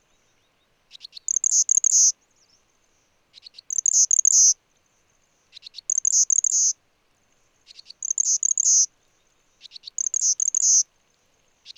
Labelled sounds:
West Himalayan Bush Warbler (Locustella kashmirensis)
- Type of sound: song